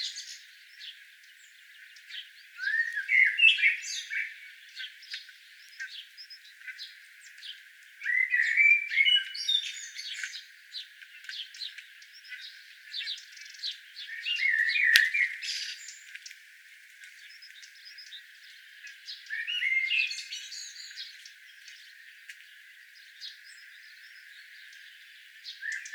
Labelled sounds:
Common Blackbird (Turdus merula)
- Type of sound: song